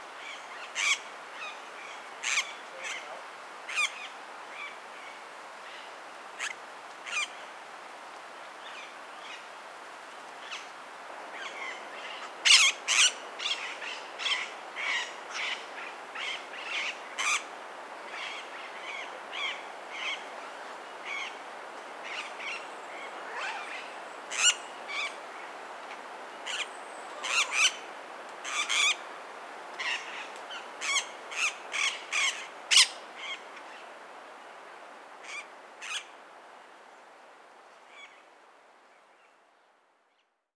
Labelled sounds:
Austral Parakeet (Enicognathus ferrugineus)
- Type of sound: call